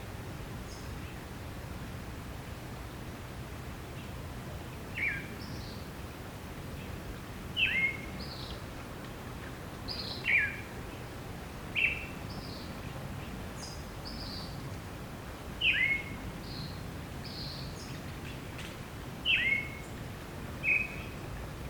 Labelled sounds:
Red-legged Thrush (Turdus plumbeus)
- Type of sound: song